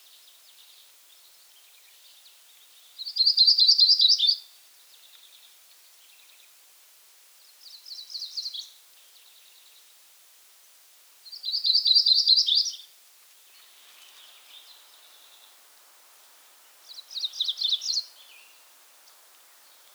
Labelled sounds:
Audubon's Warbler (Setophaga auduboni)
- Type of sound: song
- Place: Telluride, San Miguel County, Colorado, United States
- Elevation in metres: 2700
- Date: 2016-05-22 08:35
- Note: An Audubon's Warbler sings from an aspen grove, and a MacGillivray's Warbler is audible in the background